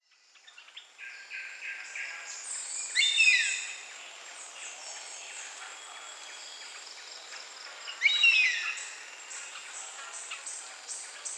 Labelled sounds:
Crested Honey Buzzard (Pernis ptilorhynchus)
- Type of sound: flight call
- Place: Central Catchment Nature Reserve, Singapore
- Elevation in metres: 60
- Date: 2021-03-03 08:00